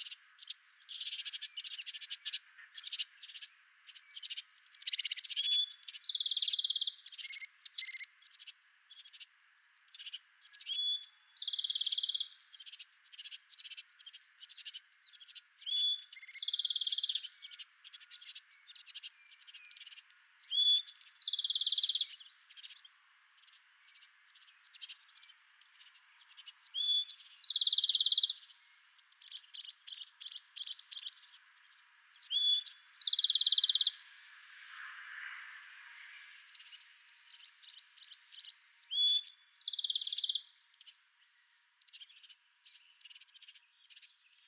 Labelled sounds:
Juniper Titmouse (Baeolophus ridgwayi)